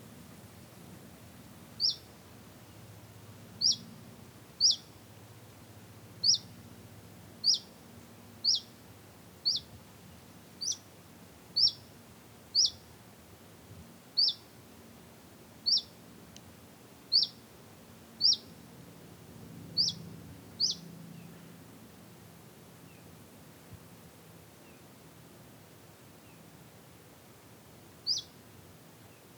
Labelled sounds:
Common Chiffchaff (Phylloscopus collybita)
- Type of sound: call